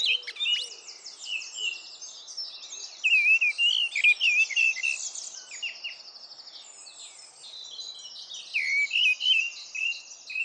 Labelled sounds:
Mistle Thrush (Turdus viscivorus)
- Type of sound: song